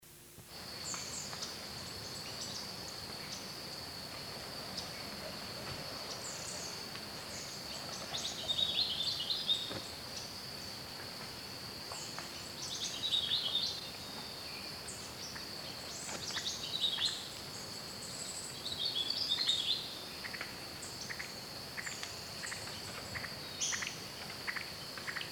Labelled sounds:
Brown-capped Vireo (Vireo leucophrys)
- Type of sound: call, song
- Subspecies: mirandae
- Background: Ramphastos sulfuratus (song), Chlorophonia cyanea (call), Henicorhina (calls)
- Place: Magdalena: San Lorenzo ridge, Sierra Nevada de Santa Marta, Colombia
- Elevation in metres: 1800
- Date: 2007-02-08 08:00
- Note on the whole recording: First 44 s natural, rest after playback. Humid forest. Krabbe (2008) cut 1. Tape reference: A 209-213, 214-222, -224